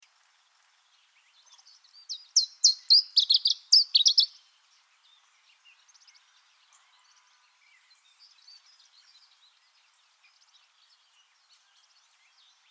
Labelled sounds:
Iberian Chiffchaff (Phylloscopus ibericus)
- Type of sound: song
- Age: adult
- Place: Ervedal, Avis, Portalegre, Portugal
- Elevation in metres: 200
- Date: 2022-03-03 08:30
- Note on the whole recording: Point A Editing: High-pass filter, some amplification. Recorder: Olympus LS-12 Microphone: Sennheiser MKE 600 shotgun